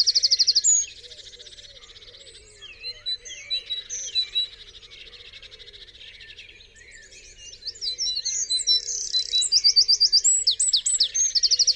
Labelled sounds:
Eurasian Wren (Troglodytes troglodytes)
- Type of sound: song